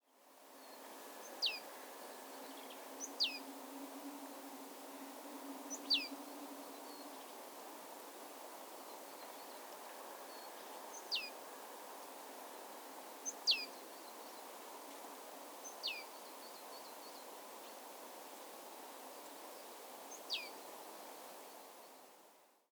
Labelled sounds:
Great Tit (Parus major)
- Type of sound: call, mimicry/imitation
- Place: Frastanz, Feldkirch, Vorarlberg, Austria
- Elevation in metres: 1000
- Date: 2022-01-16 10:00
- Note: in a small conifer tree, perhaps Great Tit or even Coal Tit? imitation?